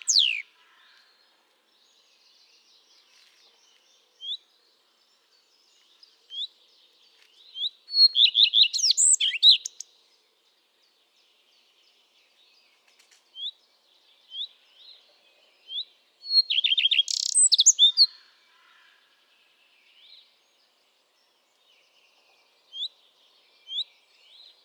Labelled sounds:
Common Redstart (Phoenicurus phoenicurus)
- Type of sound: song